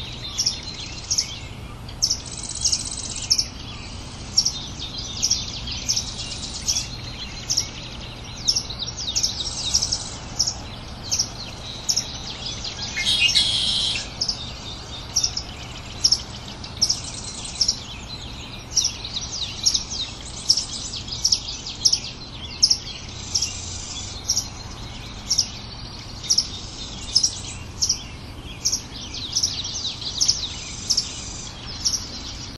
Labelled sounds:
Red-winged Blackbird (Agelaius phoeniceus)
- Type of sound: dawn song